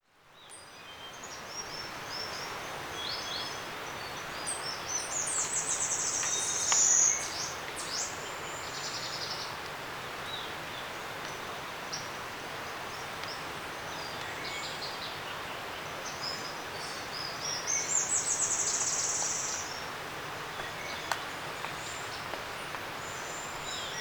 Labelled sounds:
Rufous-rumped Antwren (Euchrepomis callinota)
- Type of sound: song
- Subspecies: callinota
- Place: Reserva Natural río Ñambí, Vereda el Barro, Altaquer, Barbacoas, Nariño., Colombia
- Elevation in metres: 1300
- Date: 2014-01-28 07:19
- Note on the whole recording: In Mixed flock. Distance: 20 m to mic. ID accurancy: 90%. Habitat: Canopy of low montane rain forest. Code: NAMBI _1494. TASCAM DR 100 MKII with Sennheiser ME 66